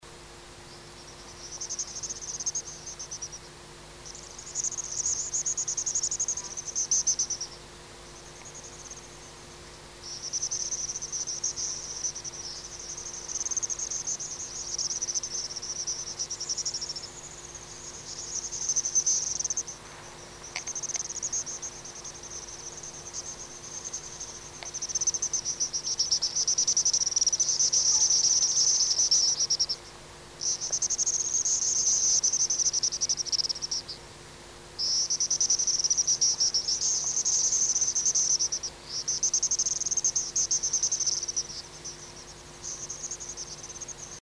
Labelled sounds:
Andean Swift (Aeronautes andecolus)
- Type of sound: call
- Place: Apurimac: Bosque Ampay, Peru
- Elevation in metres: 3100
- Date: 1983-12-08